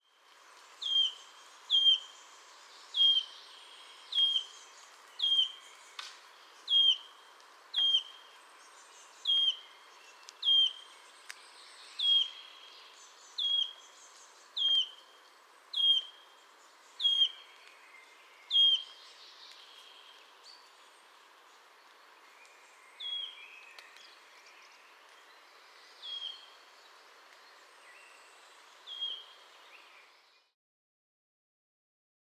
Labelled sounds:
Wood Warbler (Phylloscopus sibilatrix)
- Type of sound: call
- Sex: male
- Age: adult
- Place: Skogskyrkogården, Stockholm, Sweden
- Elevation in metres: 50
- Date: 2021-06-25 12:30
- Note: Male calling on breeding territory